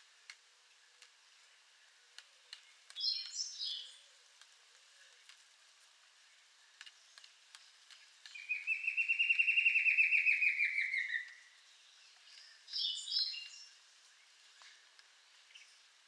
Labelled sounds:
Ivory-billed Woodcreeper (Xiphorhynchus flavigaster)
- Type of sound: song